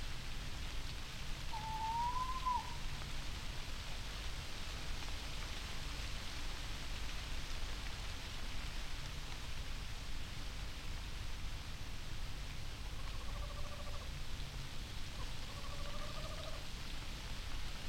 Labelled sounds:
Tawny Owl (Strix aluco)
- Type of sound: call